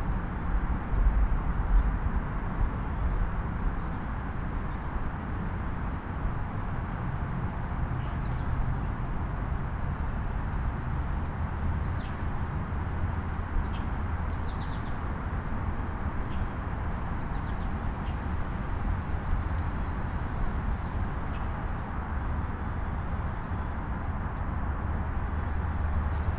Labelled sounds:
Anaxipha exigua
- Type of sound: calling song